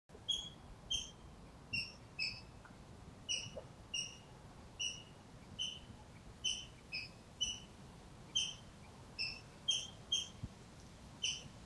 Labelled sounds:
Water Rail (Rallus aquaticus)
- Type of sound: call
- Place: Oder-Spree (near Storkow (Mark)), Brandenburg, Germany
- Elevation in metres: 40
- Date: 2017-09-05 08:13